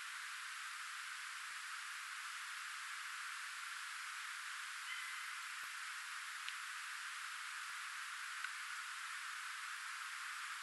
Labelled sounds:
Tawny Owl (Strix aluco)
- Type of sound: call